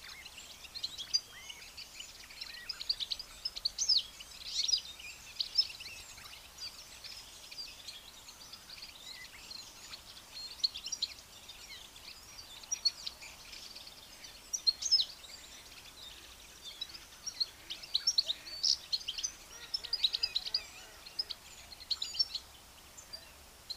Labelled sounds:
Redwing (Turdus iliacus)